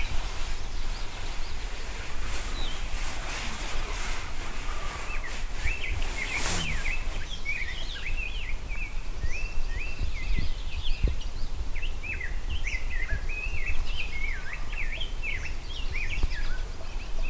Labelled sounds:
Rose-breasted Grosbeak (Pheucticus ludovicianus)
- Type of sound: song